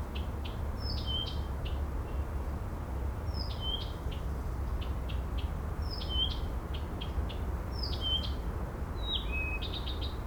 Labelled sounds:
Blyth's Reed Warbler (Acrocephalus dumetorum)
- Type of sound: song